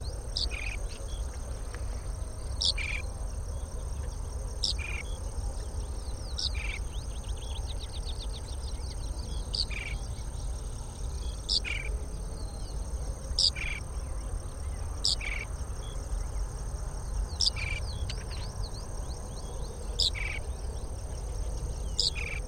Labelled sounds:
Loggerhead Shrike (Lanius ludovicianus)
- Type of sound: song
- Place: Presa de los carros, Chietla, Puebla, Mexico
- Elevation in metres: 1100
- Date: 2016-07-14 09:30